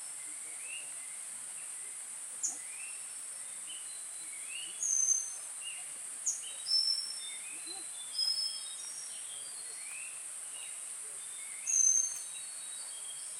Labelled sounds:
Pygmy Cupwing (Pnoepyga pusilla)
- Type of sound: song